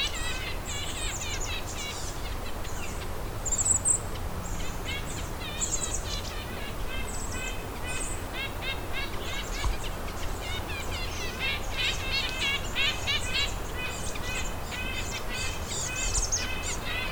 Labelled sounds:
Red-breasted Nuthatch (Sitta canadensis)
- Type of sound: call